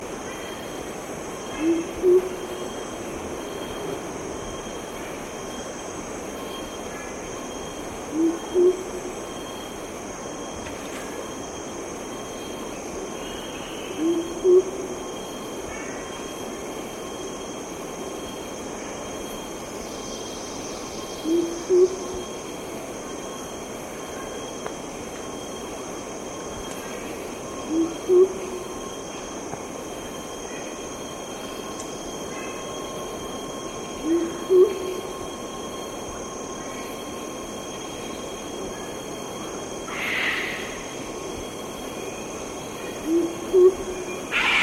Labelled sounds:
Ivory-billed Coucal (Centropus menbeki)
- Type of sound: song
- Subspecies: menbeki
- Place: Tangguh, West Papua, Indonesia
- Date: 2002-03-29 15:25